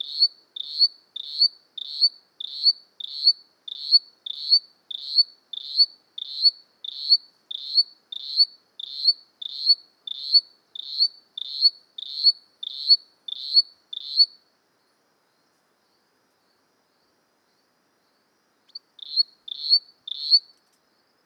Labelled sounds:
Dalat Bush Warbler (Locustella idonea)
- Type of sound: song
- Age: adult
- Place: Ho Tuyen Lam, Da Lat, Vietnam
- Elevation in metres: 1400
- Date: 2024-01-04 17:30